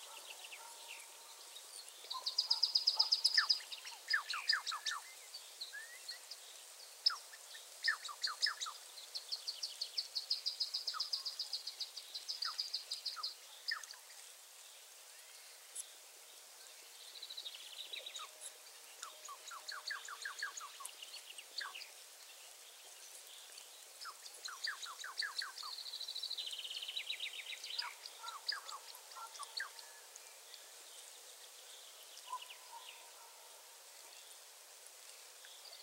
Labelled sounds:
Common Shelduck (Tadorna tadorna)
- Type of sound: call